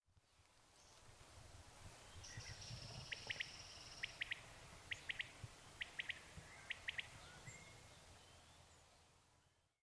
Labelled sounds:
Common Quail (Coturnix coturnix)
- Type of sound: call
- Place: Tavolaccio, TE, Italy
- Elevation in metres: 170
- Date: 2019-04-30 17:30
- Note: Meadow